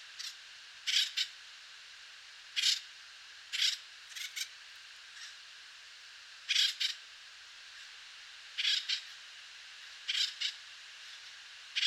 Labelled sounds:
Acorn Woodpecker (Melanerpes formicivorus)
- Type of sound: song